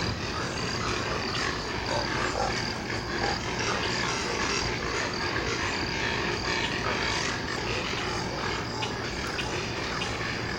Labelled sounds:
Neotropic Cormorant (Nannopterum brasilianum)
- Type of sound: song